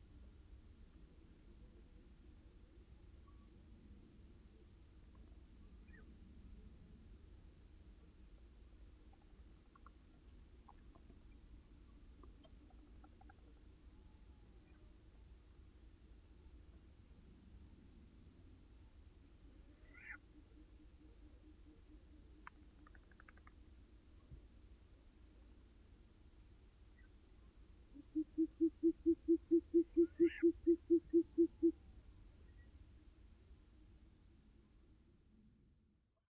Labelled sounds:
Short-eared Owl (Asio flammeus)